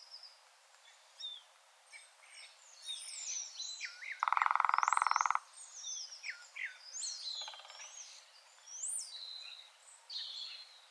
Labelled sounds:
Lesser Spotted Woodpecker (Dryobates minor)
- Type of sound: drumming